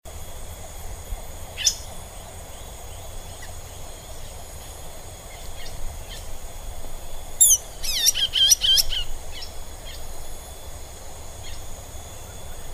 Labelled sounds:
Buff-vented Bulbul (Iole crypta)
- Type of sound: call
- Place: Hala Bala Wildlife Research Station, Tambon Lochut, Amphoe Waeng, Chang Wat Narathiwat, Thailand
- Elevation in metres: 140
- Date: 2013-02-11 15:30